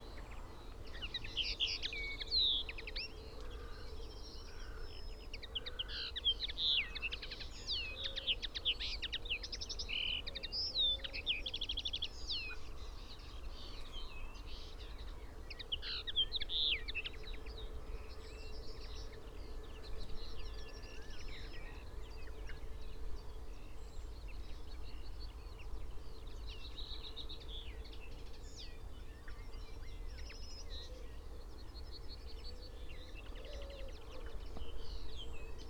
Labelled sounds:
Common Linnet (Linaria cannabina)
- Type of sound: song
- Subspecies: cannabina
- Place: Ryedale District (near West Lutton), North Yorkshire, England, United Kingdom
- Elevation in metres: 100
- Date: 2021-07-01 06:30